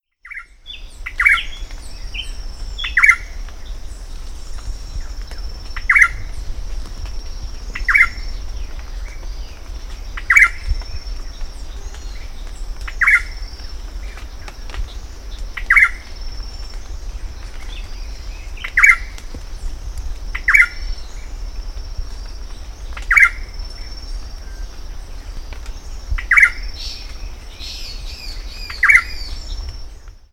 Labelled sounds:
Long-billed Wren (Cantorchilus longirostris)
- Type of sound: call
- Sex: male
- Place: Fazenda Montanhas do Japí, Serra do Japí, Jundiai, São Paulo State, Brazil
- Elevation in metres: 900
- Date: 1997-12-01 10:00